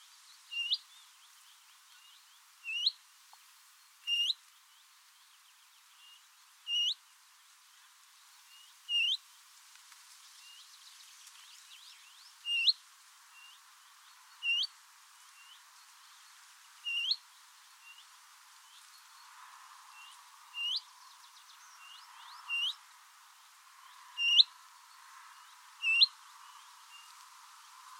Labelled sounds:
Willow Warbler (Phylloscopus trochilus)
- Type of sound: call
- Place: De Sallandse Heuvelrug (near Haarle), Hellendoorn, Overijssel, Netherlands
- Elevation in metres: 60
- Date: 2014-06-08 20:14